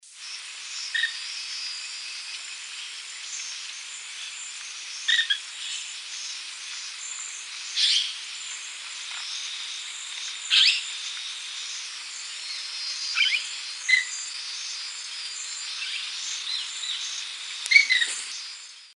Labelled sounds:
Orange-cheeked Parrot (Pyrilia barrabandi)
- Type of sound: flight call
- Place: Reserva Extrativista Alto Juruá. Foz do Breu, Brazil
- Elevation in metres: 230
- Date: 1999-09-14 7:05